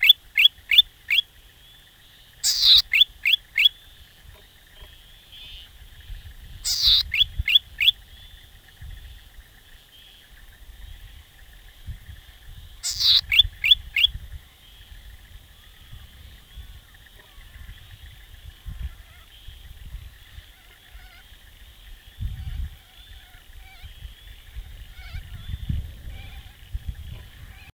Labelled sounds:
Golden-headed Cisticola (Cisticola exilis)
- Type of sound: song